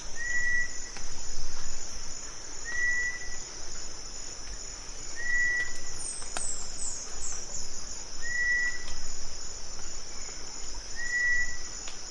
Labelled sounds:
Bartlett's Tinamou (Crypturellus bartletti)
- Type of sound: song